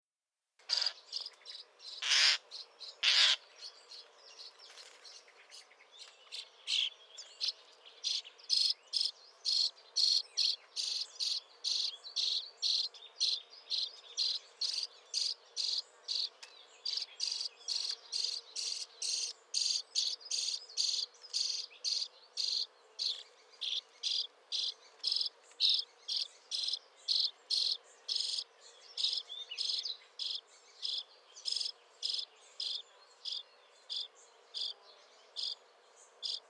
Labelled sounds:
Common Starling (Sturnus vulgaris)
- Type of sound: alarm call, begging call
- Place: Källedalen, Fröstorp, Tibro, Västergötland, Sweden
- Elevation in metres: 140
- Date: 2018-05-25 09:16